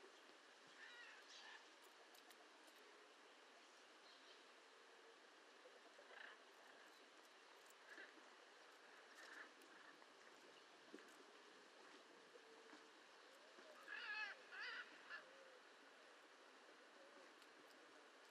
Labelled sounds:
Streak-backed Oriole (Icterus pustulatus)
- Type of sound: call, song
- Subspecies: microstictus
- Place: Panuco Road, Sinaloa, Mexico
- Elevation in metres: 500
- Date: 2019-04-19 10:08
- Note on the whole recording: one 'day song' at the start, then a long series of soft, high calls